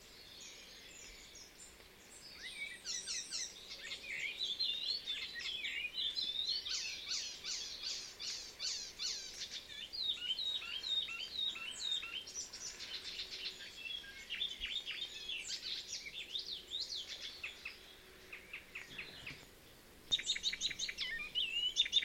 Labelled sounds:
Icterine Warbler (Hippolais icterina)
- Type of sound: song